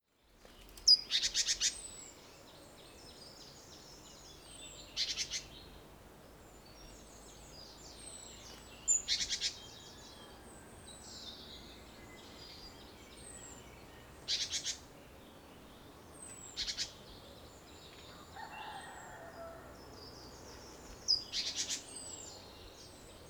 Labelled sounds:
Great Tit (Parus major)
- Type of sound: alarm call
- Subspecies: excelsus
- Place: Ain Draham, Jendouba, Tunisia
- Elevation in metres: 650
- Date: 2015-05-13 08:00